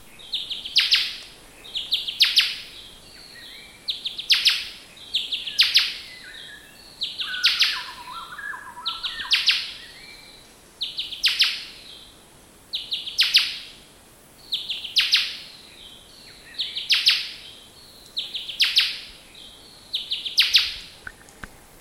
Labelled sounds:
Maroon-breasted Philentoma (Philentoma velata)
- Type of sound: call
- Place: Lower Kinabatangan River, Sabah, Borneo, Malaysia
- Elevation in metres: 10
- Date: 2015-08-16 12:30